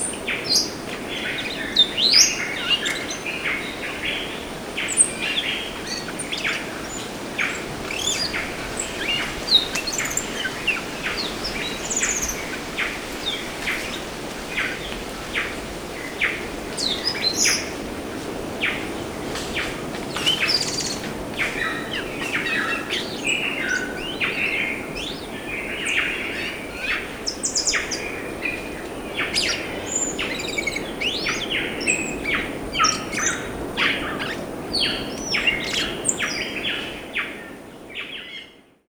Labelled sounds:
Polynesian Starling (Aplonis tabuensis)
- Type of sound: song